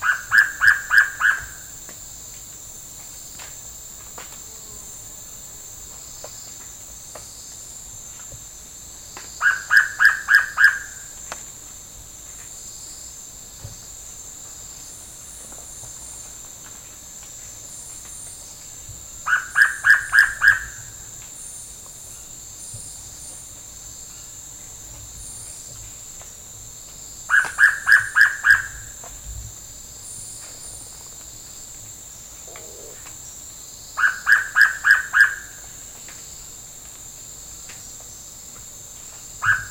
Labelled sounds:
Azure-breasted Pitta (Pitta steerii)
- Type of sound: call